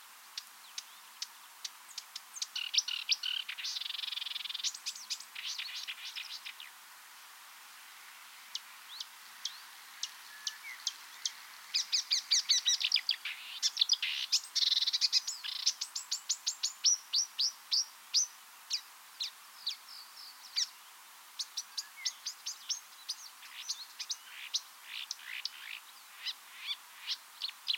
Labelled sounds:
Marsh Warbler (Acrocephalus palustris)
- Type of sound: song